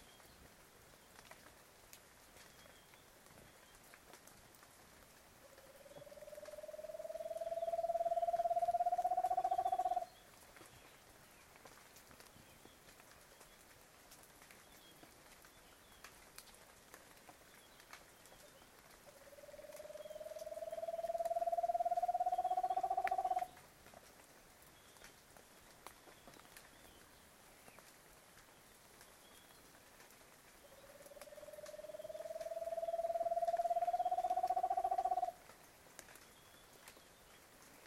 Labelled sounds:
Undulated Antpitta (Grallaria squamigera)
- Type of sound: song